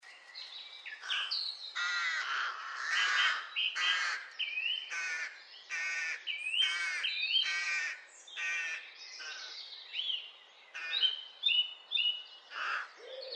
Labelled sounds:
Rook (Corvus frugilegus)
- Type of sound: call
- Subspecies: frugilegus
- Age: adult
- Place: Great Britain (near Pendleton), Lancashire, England, United Kingdom
- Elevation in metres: 120
- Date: 2020-04-15 05:30